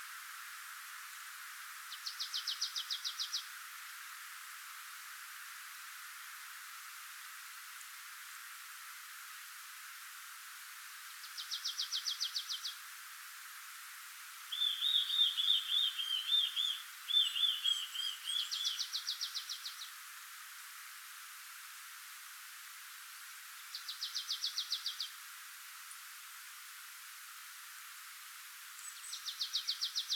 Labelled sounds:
Marsh Tit (Poecile palustris)
- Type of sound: song